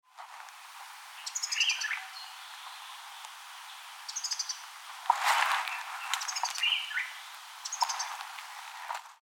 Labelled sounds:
African Dusky Flycatcher (Muscicapa adusta)
- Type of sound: song
- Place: Gwassi Hills, Kenya
- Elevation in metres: 2150
- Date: 2015-10-28 09:55